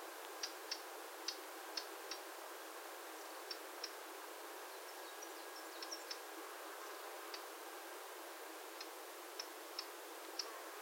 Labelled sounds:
Eurasian Blackcap (Sylvia atricapilla)
- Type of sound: alarm call